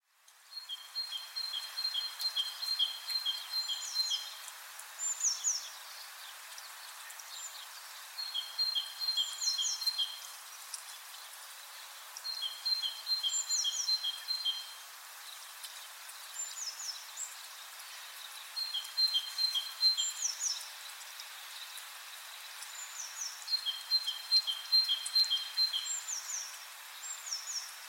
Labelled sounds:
Great Tit (Parus major)
- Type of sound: song
- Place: Brederolaan, Eindhoven, Noord-Brabant, Netherlands
- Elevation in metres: 20
- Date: 2023-01-19 09:42